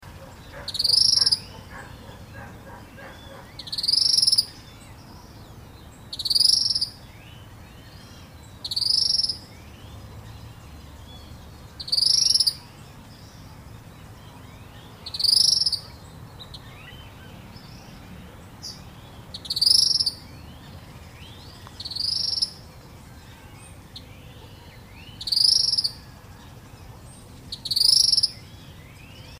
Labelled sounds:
Tropical Kingbird (Tyrannus melancholicus)
- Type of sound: gallos, perro ladrando
- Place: Parque Ecológico La Campana, Villa de Álvarez, Villa de Álvarez Municipality, Colima, Mexico
- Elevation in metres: 550
- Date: 2022-05-09 09:30